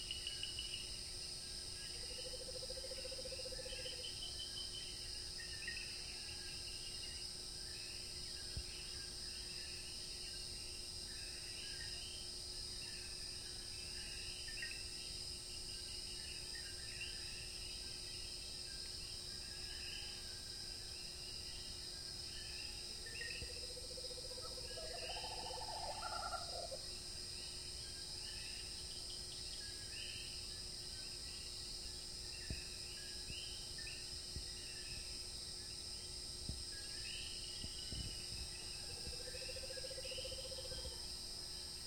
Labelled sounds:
Puerto Rican Owl (Gymnasio nudipes)
- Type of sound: call